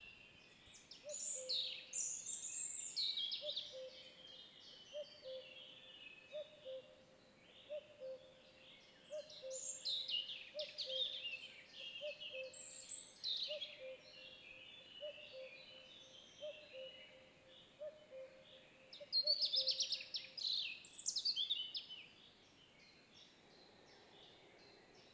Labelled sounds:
European Robin (Erithacus rubecula)
- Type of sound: song
- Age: adult
- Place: Dubrava, Brescki rajon, Brest Region, Belarus
- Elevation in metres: 160
- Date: 2016-06-12 05:55